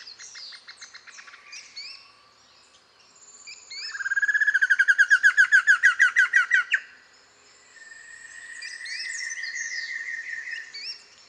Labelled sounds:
Giant Antshrike (Batara cinerea)
- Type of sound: song